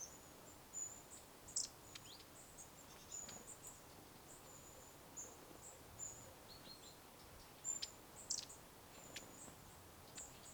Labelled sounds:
Long-tailed Tit (Aegithalos caudatus)